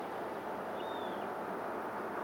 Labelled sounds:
Water Rail (Rallus aquaticus)
- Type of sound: nocturnal flight call
- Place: Saint-Rambert-d'Albon, Drôme, Auvergne-Rhône-Alpes, France
- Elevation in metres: 160
- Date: 2020-04-24 4:30